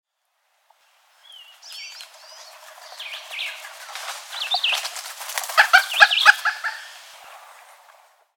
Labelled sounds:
Pileated Woodpecker (Dryocopus pileatus)
- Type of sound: call
- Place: Longbow Lake, Kenora, Canada
- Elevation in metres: 320
- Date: 2014-08-08 08:30
- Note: A few typical call notes from a close fly-by bird